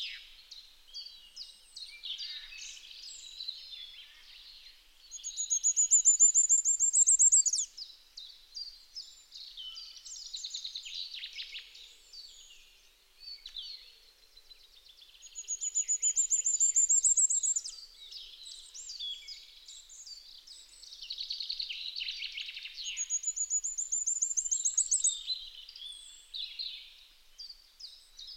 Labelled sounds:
Common Firecrest (Regulus ignicapilla)
- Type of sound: song